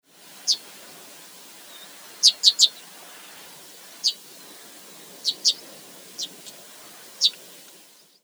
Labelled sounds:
Long-tailed Widowbird (Euplectes progne)
- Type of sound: call
- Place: Ezemvelo NR Gauteng, South Africa
- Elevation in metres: 1300
- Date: 2015-12-14 08:00
- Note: Slightly filtered for wind noise, but the metallic, hollow-sounding quality of the widowbird appears to be realistic